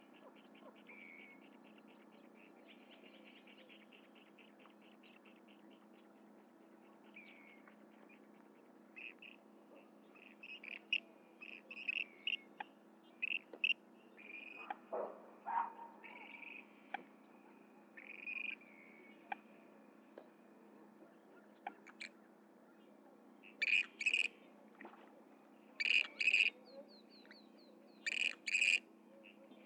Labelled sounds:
Western Grebe (Aechmophorus occidentalis)